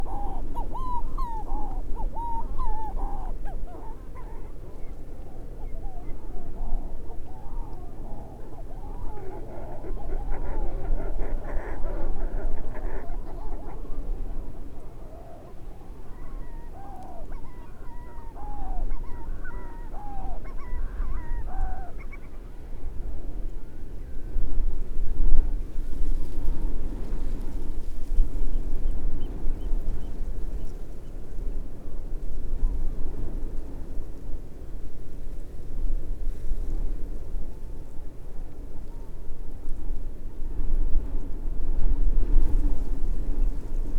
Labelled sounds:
Manx Shearwater (Puffinus puffinus)
- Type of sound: call, song
- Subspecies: puffinus
- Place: Skokholm Island, Pembrokeshire, Wales, United Kingdom
- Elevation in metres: 30
- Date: 2016-05-23 00:01
- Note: Manx shearwater song/ call ..? not filtered ... parabolic ... background noise ... birds calling from burrows